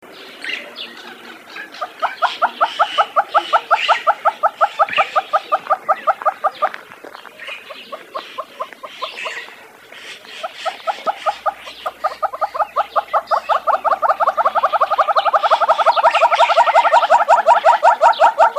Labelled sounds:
Southern Yellow-billed Hornbill (Tockus leucomelas)
- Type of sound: song
- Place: Satara Camp, Kruger National Park, South Africa
- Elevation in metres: 268
- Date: 2011-10-23 05:15